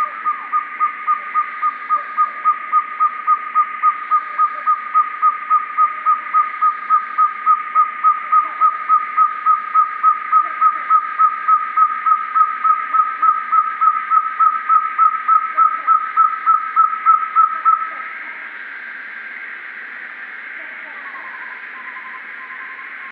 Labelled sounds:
Red-breasted Partridge (Arborophila hyperythra)
- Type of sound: song
- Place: Bakalalan to Mt Murud trail, Sarawak, Malaysia
- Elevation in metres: 1230
- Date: 2014-04-13 10:33
- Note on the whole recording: Same bird as XC207862